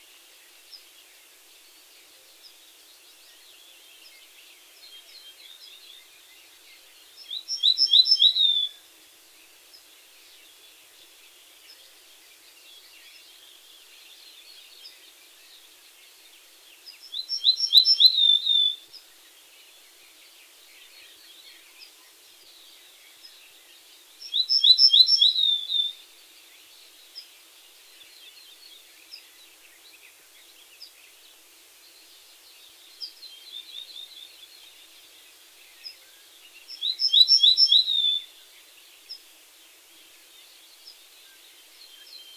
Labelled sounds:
Ortolan Bunting (Emberiza hortulana)
- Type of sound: song